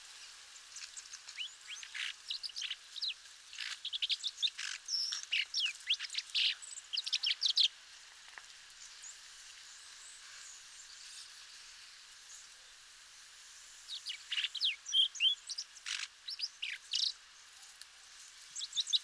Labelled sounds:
Lark Sparrow (Chondestes grammacus)
- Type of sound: subsong
- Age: juvenile
- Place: San Pablo Etla, San Pablo Etla, Oaxaca, Mexico
- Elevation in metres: 1700
- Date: 2020-12-20 10:00